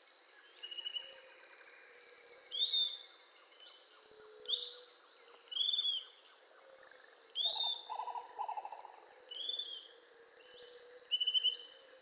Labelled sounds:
Green Ibis (Mesembrinibis cayennensis)
- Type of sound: call